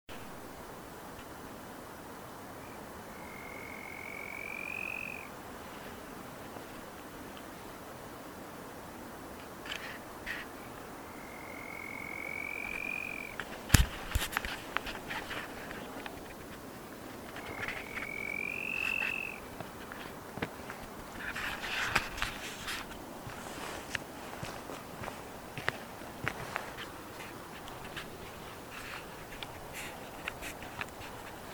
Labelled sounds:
Stripe-headed Antpitta (Grallaria andicolus)
- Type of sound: song
- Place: Abra Malaga (polilepys forest), Peru
- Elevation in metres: 3500
- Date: 2011-11-13 08:00